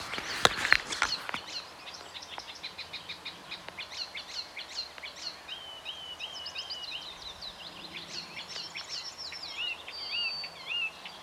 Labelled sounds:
Icterine Warbler (Hippolais icterina)
- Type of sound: song
- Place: Strängnäs Municipality, Södermanland County, Sweden
- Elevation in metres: 10
- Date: 2022-05-28 11:00